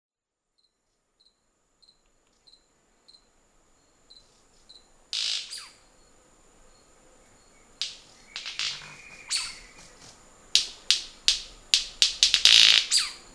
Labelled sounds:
White-bearded Manakin (Manacus manacus)
- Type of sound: Em leck, call
- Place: Fazenda Santa Maria, Brazil
- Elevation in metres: 98
- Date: 2015-03-09 07:30
- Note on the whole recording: Grupo com três indivíduos em Leck